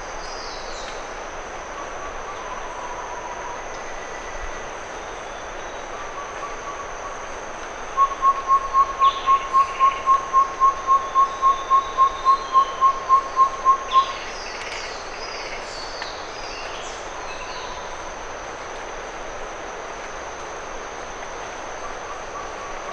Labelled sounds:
Black-throated Babbler (Stachyris nigricollis)
- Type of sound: song